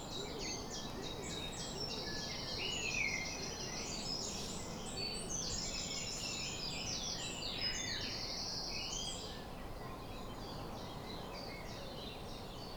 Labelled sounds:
Common Wood Pigeon (Columba palumbus)
- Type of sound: call